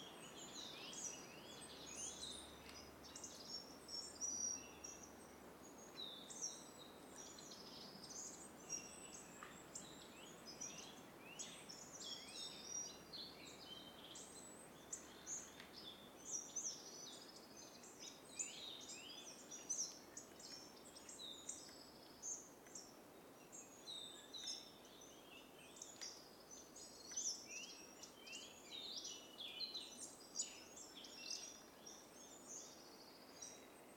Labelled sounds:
Hawfinch (Coccothraustes coccothraustes)
- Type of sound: call